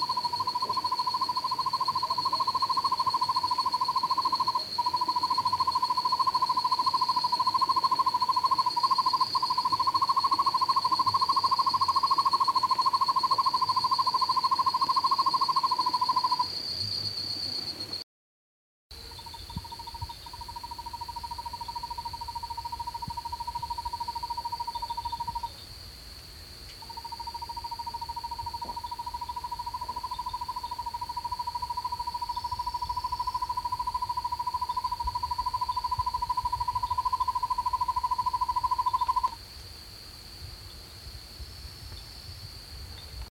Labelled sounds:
Buff-fronted Owl (Aegolius harrisii)
- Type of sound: song